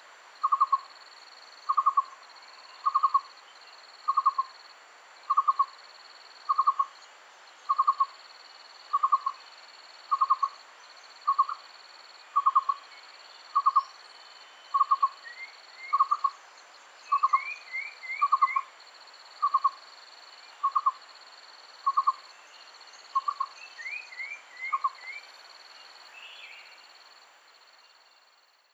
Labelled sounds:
Blue-throated Barbet (Psilopogon asiaticus)
- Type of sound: song